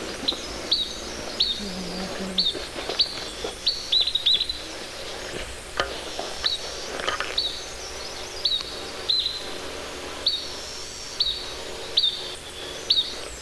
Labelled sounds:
Black-capped Flycatcher (Empidonax atriceps)
- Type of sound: dawn song
- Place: Bajo Gloria, Genesis II Natural Area, Costa Rica
- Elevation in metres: 2300
- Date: 1992-03-23 06:30